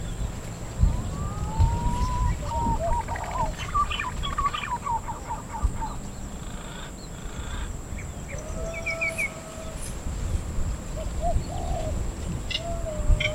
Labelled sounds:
Pink-necked Green Pigeon (Treron vernans)
- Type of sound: song
- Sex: male
- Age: adult
- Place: Kota Belud District (near Kota Belud), Bahagian Pantai Barat, Sabah, Malaysia
- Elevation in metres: 10
- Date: 2021-11-18 16:30